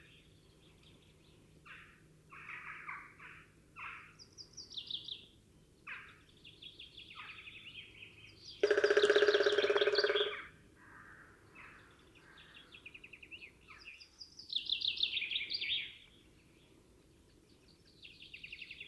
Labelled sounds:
Black Woodpecker (Dryocopus martius)